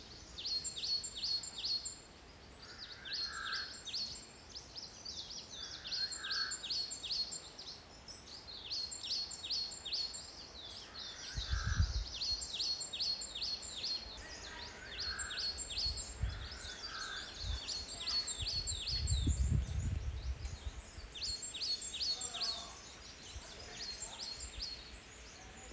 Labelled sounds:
Yellow-bellied Tit (Pardaliparus venustulus)
- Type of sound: song
- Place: West Tianmu Mountain, Hangzhou, Zhejiang, China
- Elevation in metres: 850
- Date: 2023-07-07 07:30